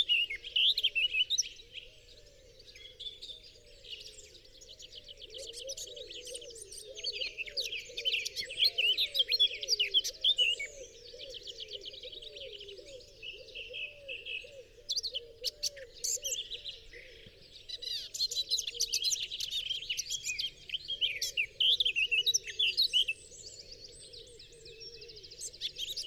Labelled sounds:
Eurasian Blackcap (Sylvia atricapilla)
- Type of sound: song